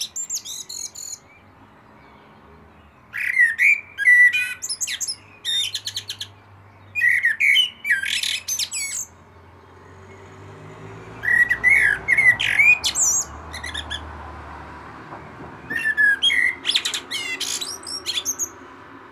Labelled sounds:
Common Blackbird (Turdus merula)
- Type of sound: song